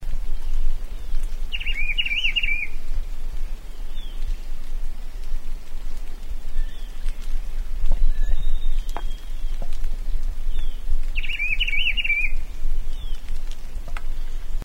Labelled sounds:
Bar-winged Wren-Babbler (Spelaeornis troglodytoides)
- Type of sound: song
- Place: Mandala Pass, Arunachal Pradesh, India
- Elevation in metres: 2500
- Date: 2011-04-15 12:45